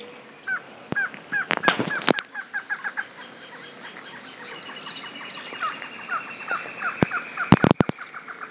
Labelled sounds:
Northern Slaty Antshrike (Thamnophilus punctatus)
- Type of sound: song
- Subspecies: huallagae
- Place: Picota, San Martin, Peru
- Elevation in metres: 260
- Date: 2014-05-20 11:00